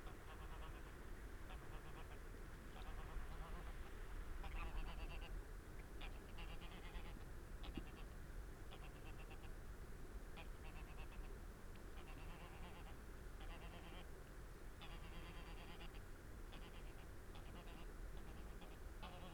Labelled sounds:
Greylag Goose (Anser anser)